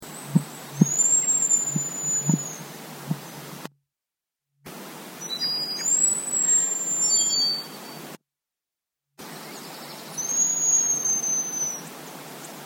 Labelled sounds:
Barred Fruiteater (Pipreola arcuata)
- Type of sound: song
- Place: Old rd Cochabamba - V. Tunari, Camp 3; Carrasco NP, Cochabamba, Bolivia
- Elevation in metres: 1500
- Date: 1996-07-18 8:33
- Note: Intervals of 45 resp. 30 seconds were removed